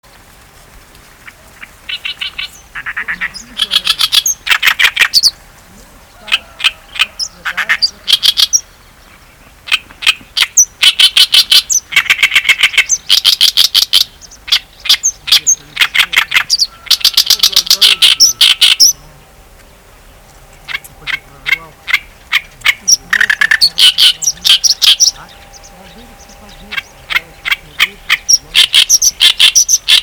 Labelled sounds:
Oriental Reed Warbler (Acrocephalus orientalis)
- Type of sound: song
- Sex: male
- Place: Khasanskiy rayon, Primorskiy kray, Russian Federation
- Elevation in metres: 130
- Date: 2015-05-22 10:00